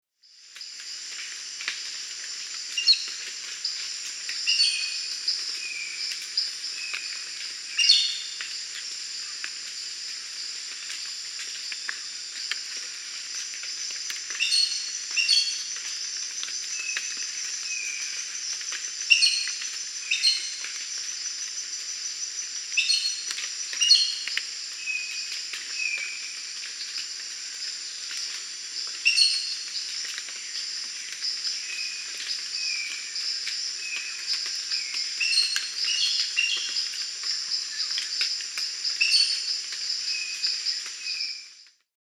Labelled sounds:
Fiery-billed Aracari (Pteroglossus frantzii)
- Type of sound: call
- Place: Esquinas lodge, Piedras Blancas NP, Puntarenas, Costa Rica
- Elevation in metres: 100
- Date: 2010-03-21 06:30
- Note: (Background: Chestnut-backed Antbird)